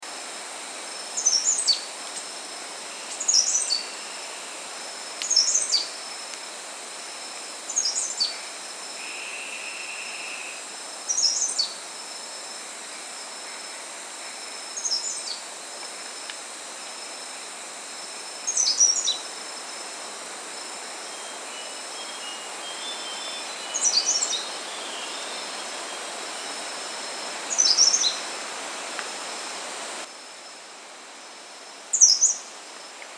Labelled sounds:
Mountain Leaf Warbler (Phylloscopus trivirgatus)
- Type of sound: flight call, song
- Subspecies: trivirgatus
- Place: Gunung Rinjani, above Senaru, Lombok, West Nusa Tenggara, Indonesia
- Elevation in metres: 1200
- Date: 2012-11-14 07:45